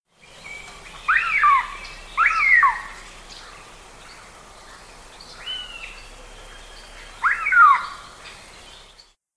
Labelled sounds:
Eurasian Jay (Garrulus glandarius)
- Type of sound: call
- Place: Kålsö NR, Mörkö, Stockholms län, Sweden
- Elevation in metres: 0
- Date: 2016-04-12 09:00
- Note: Buzzard like call. This is one of a set of selections from one continuous recording. The recordings in this set are XC349098, XC349099, XC349100 and XC349102